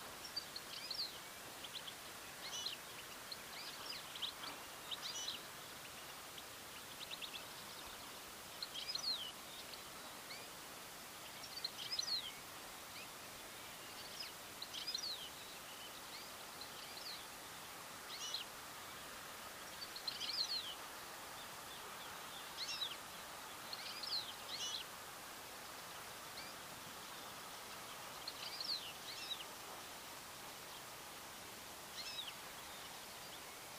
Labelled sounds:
European Goldfinch (Carduelis carduelis)
- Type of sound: call